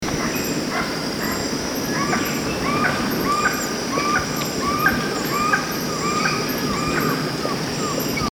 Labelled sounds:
Curl-crested Aracari (Pteroglossus beauharnaisii)
- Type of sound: call
- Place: Novo Progresso, State of Pará, Brazil
- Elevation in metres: 260
- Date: 2019-06-18 07:30